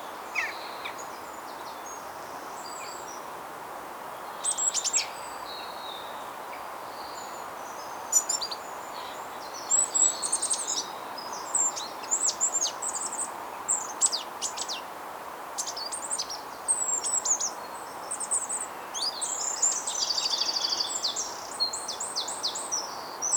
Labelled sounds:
Goldcrest (Regulus regulus)